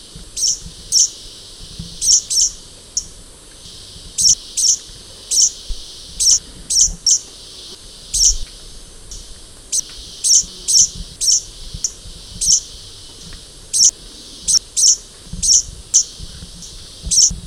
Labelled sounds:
Long-billed Hermit (Phaethornis longirostris)
- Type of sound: song